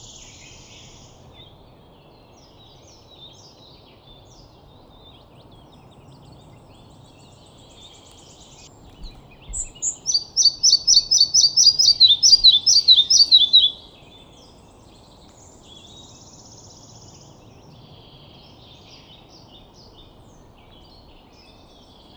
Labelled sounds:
Red-breasted Flycatcher (Ficedula parva)
- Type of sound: song